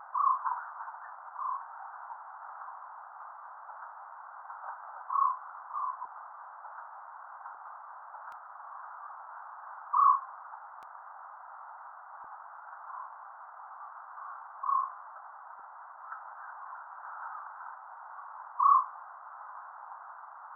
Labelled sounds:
African Scops Owl (Otus senegalensis)
- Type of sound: song